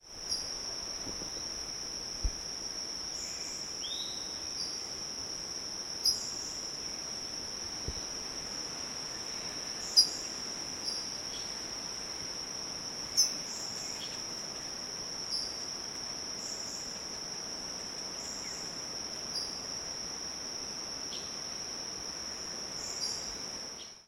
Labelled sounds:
Andaman Bulbul (Brachypodius fuscoflavescens)
- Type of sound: call
- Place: Chidiya Tapu (KM2), South Andaman, Andaman and Nicobar Islands, India
- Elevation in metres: 80
- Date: 2016-10-22 07:00
- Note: Two birds very close by at fruiting bushes in closed forest a little off road. Calling with soft squeak after bouts of pishing from me; latter and long pauses cut out. Same bird also at XC341289